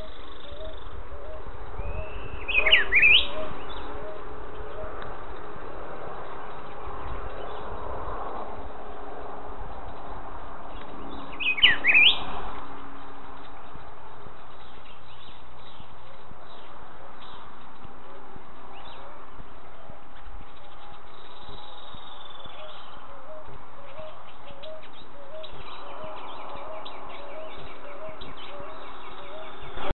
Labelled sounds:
Rufous-browed Peppershrike (Cyclarhis gujanensis)
- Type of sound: song